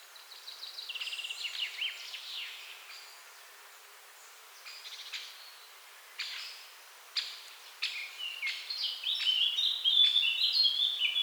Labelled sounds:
Eurasian Blackcap (Sylvia atricapilla)
- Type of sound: song